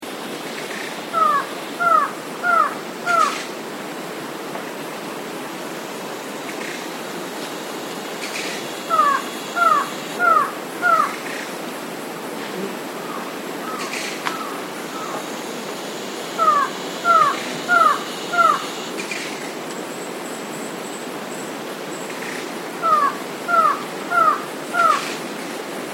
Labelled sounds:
White-shouldered Antshrike (Thamnophilus aethiops)
- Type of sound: song
- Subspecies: kapouni
- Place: Serranía Pilón, Pilón Lajas Biosphere Reserve, Beni, Bolivia
- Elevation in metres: 350
- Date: 1998-02-07 10:05
- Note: At 625 m